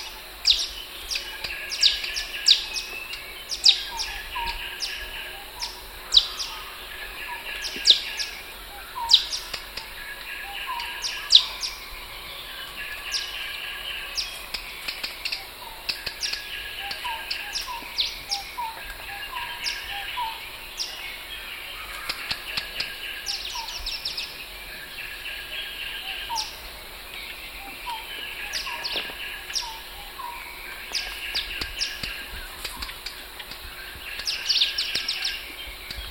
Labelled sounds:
Rufescent Prinia (Prinia rufescens)